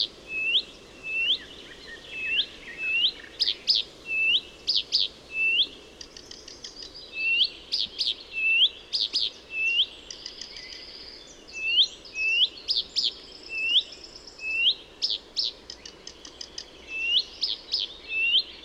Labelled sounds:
Blyth's Reed Warbler (Acrocephalus dumetorum)
- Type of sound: song